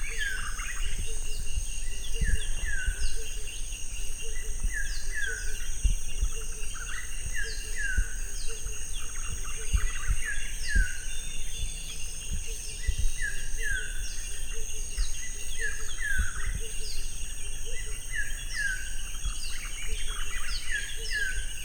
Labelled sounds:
Olive Long-tailed Cuckoo (Cercococcyx olivinus)
- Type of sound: song